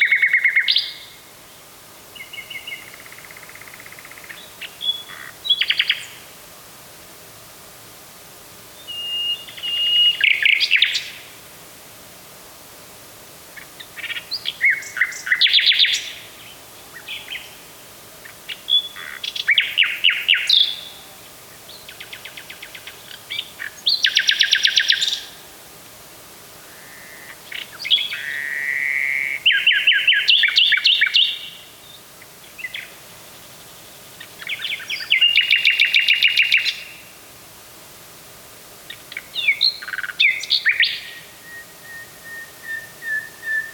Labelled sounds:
Common Nightingale (Luscinia megarhynchos)
- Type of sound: song